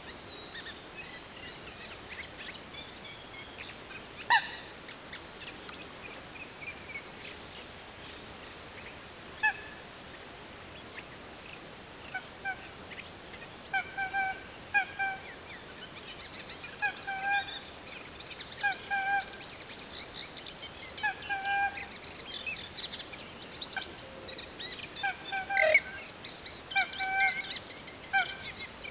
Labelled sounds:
Eurasian Coot (Fulica atra)
- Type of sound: call